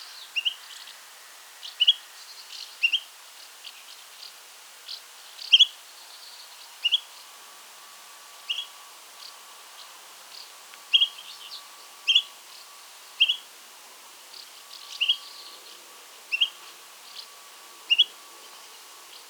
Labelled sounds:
Booted Eagle (Hieraaetus pennatus)